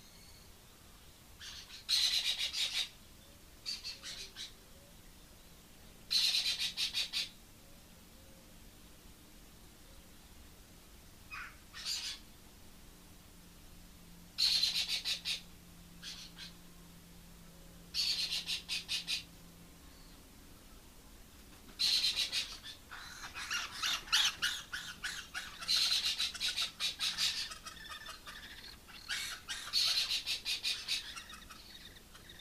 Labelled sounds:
Lesser Kestrel (Falco naumanni)